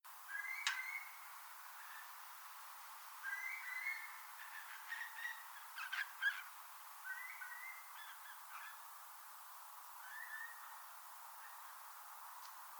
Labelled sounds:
Eurasian Curlew (Numenius arquata)
- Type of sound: call, flight call, aggressive calls during flight
- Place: Arnhem, Arnhem, Gelderland, Netherlands
- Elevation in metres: 10
- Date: 2015-11-02 05:25